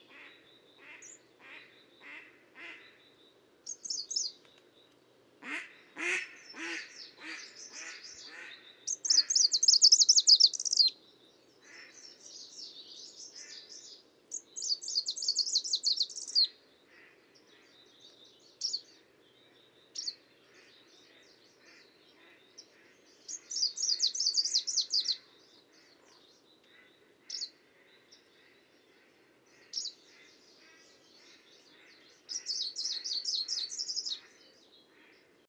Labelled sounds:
Greenish Warbler (Phylloscopus trochiloides)
- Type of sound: song